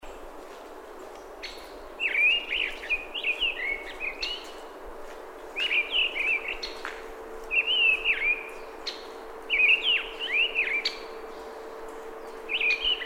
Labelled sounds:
Mistle Thrush (Turdus viscivorus)
- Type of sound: song
- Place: La Mitjana, Lleida, El Segrià, Catalunya, Spain
- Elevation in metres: 150
- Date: 2018-12-27 12:00